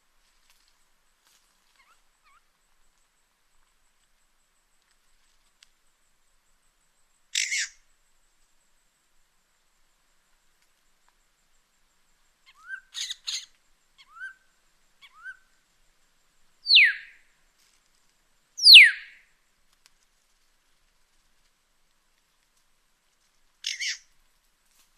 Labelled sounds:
Van Dam's Vanga (Xenopirostris damii)
- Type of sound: call